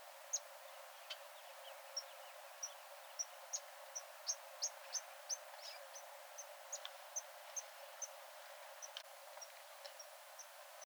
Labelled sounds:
Velvety Black Tyrant (Knipolegus nigerrimus)
- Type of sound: song